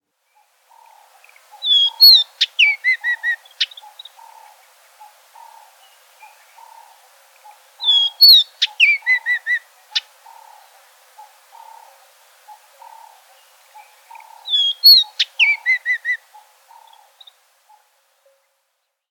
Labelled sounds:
Chestnut-vented Warbler (Curruca subcoerulea)
- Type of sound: call
- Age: adult
- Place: Moqhaka Local Municipality (near Viljoenskroon), Northern Free State, Free State, South Africa
- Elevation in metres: 1300
- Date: 2020-11-15 17:00
- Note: Yet another different call from the Warbler. Calling from thorn tree